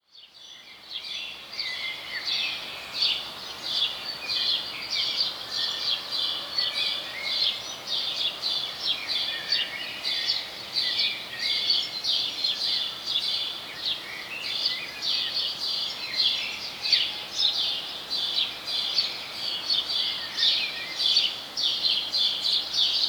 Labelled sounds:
House Sparrow (Passer domesticus)
- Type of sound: call
- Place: Santa Maria, Mato Santo Espírito(near Tavira), Tavira, Faro, Portugal
- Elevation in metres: 30
- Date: 2020-04-08 06:46